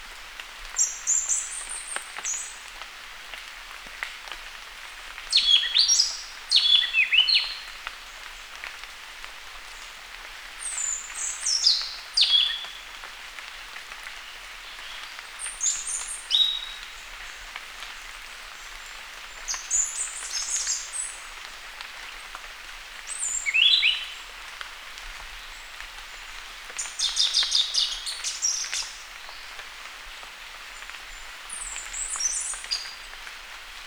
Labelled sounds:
Pale-eyed Thrush (Turdus leucops)
- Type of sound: song